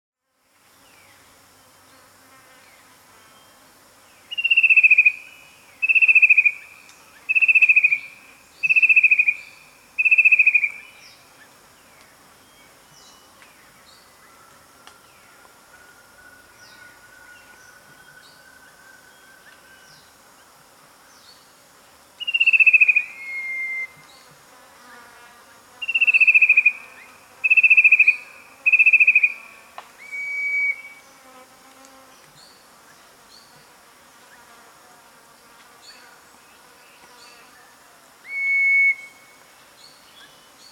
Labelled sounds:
Chestnut-breasted Cuckoo (Cacomantis castaneiventris)
- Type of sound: call
- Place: Agogo Range, Southern Highlands Province, Papua New Guinea
- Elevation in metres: 1380
- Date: 2022-09-17 08:45
- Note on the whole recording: Two birds. Trill song and whistle calls